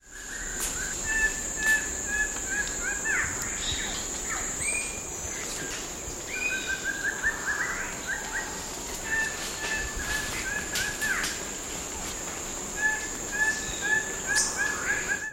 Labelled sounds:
Mouse-colored Antshrike (Thamnophilus murinus)
- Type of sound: song
- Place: Rio Grande forest reserve, Bolívar, Venezuela
- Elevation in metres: 160
- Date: 2015-02-01 00:00